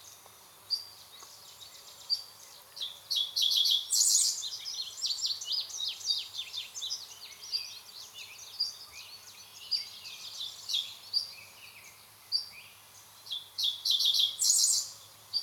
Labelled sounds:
Dickcissel (Spiza americana)
- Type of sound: song